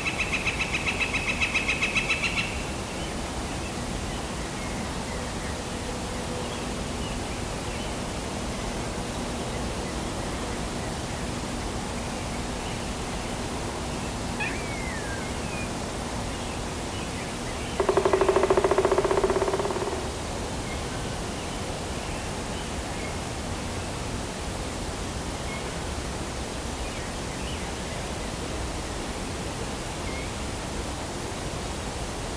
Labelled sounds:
Pileated Woodpecker (Dryocopus pileatus)